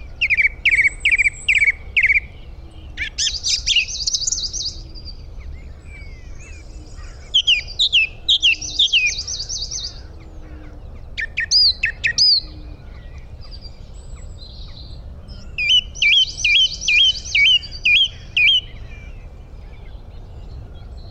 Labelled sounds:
Song Thrush (Turdus philomelos)
- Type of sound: song